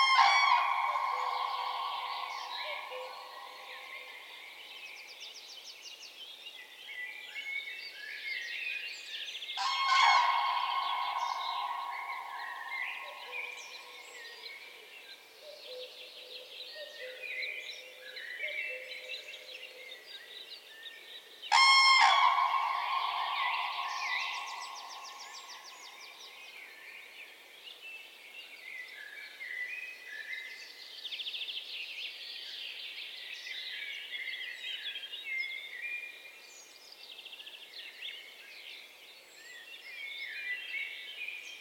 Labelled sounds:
Common Crane (Grus grus)
- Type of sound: song